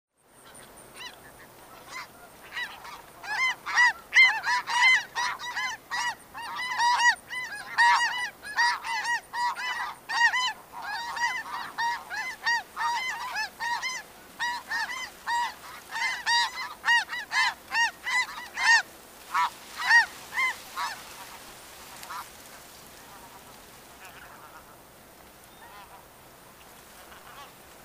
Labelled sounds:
Snow Goose (Anser caerulescens)
- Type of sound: flight call
- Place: Pintail Loop, Cameron Prairie NWR, Cameron Parish, LA, United States
- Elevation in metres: 0
- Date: 2016-12-17 12:03
- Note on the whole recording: eight circling overhead